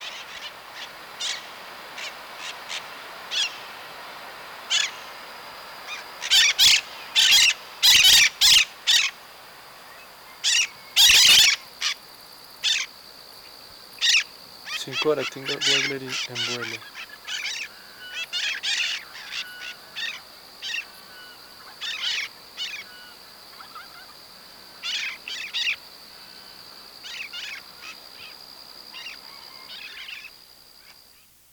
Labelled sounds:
Scarlet-fronted Parakeet (Psittacara wagleri)
- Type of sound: flight call
- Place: Parque Regional Barbas-Bremen, Filandia, Quindio. Sector Barbas, Colombia
- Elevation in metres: 1900
- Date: 2007-12-17 16:40
- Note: Ref: OHM15A 1857